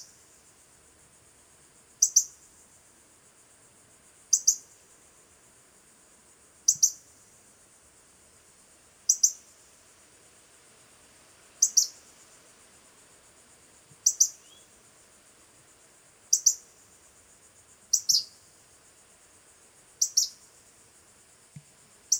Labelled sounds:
Northern Cardinal (Cardinalis cardinalis)
- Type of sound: call